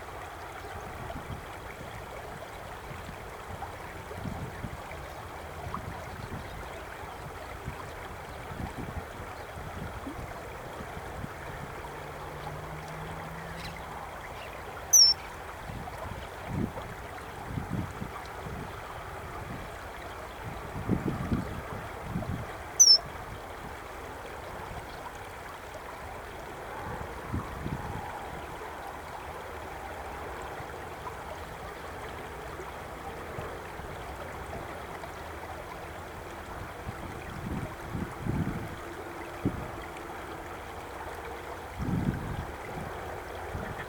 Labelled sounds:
Common Kingfisher (Alcedo atthis)
- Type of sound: call